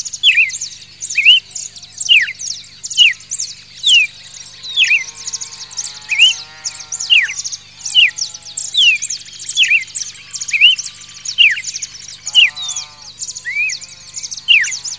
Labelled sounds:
Red-crested Cardinal (Paroaria coronata)
- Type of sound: song